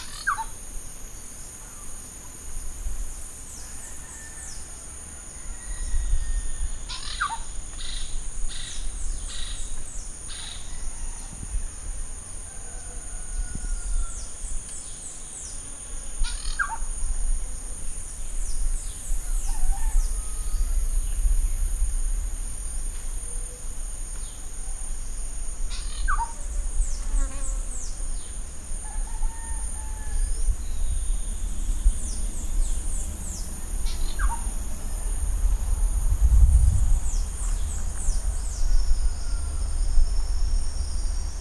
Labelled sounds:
Black-bellied Wren (Pheugopedius fasciatoventris)
- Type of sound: song